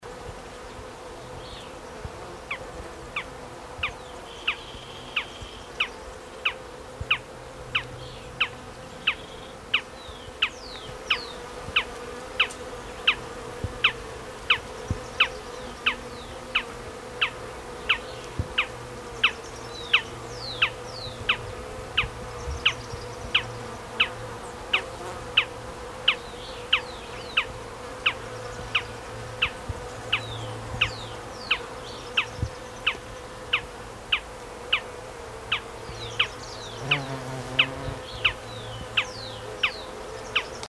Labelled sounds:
'Ampay' Tapaculo (Scytalopus sp)
- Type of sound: song after playback
- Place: near Abancay, Peru
- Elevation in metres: 3650
- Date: 2008-12-03 09:00